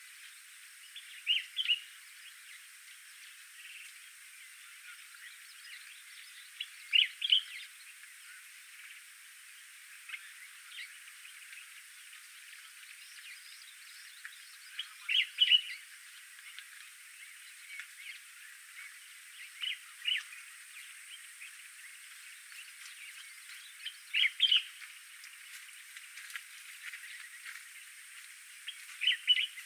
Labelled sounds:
Dark-capped Bulbul (Pycnonotus tricolor)
- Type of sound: song
- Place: Arusha Region, Tanzania
- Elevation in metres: 950
- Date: 2018-06-09 13:30